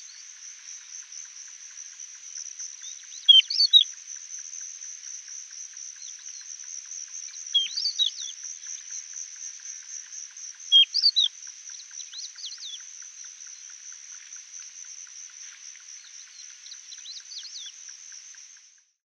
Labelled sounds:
Rufous-naped Lark (Mirafra africana)